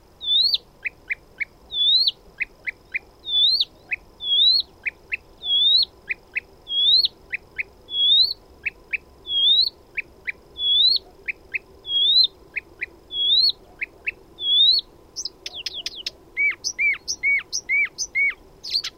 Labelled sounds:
Blyth's Reed Warbler (Acrocephalus dumetorum)
- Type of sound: song